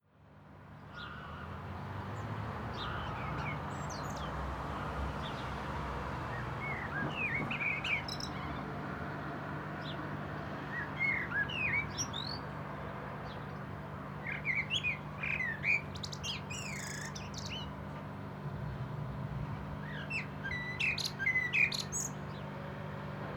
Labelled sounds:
Common Blackbird (Turdus merula)
- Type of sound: call, song
- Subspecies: merula
- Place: Hochdorf / Enz, Baden-Württemberg, Germany
- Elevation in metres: 360
- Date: 2022-03-16 10:45